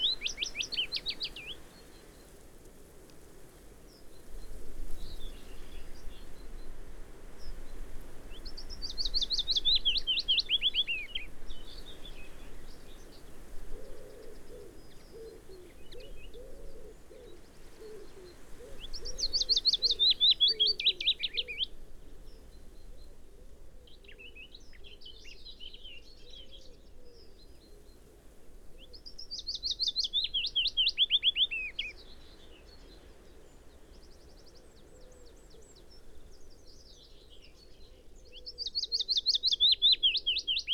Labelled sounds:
Willow Warbler (Phylloscopus trochilus)
- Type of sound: song